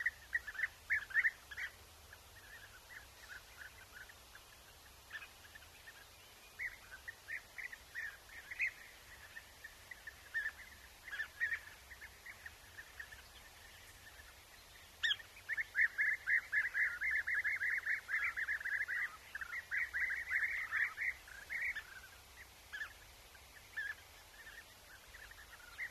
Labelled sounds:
European Bee-eater (Merops apiaster)